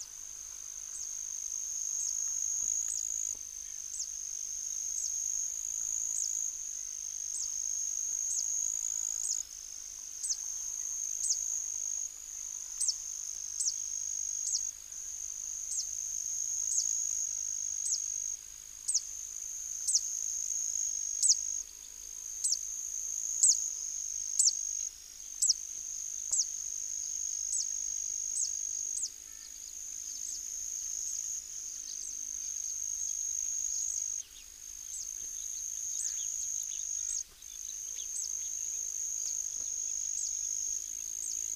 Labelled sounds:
Zitting Cisticola (Cisticola juncidis)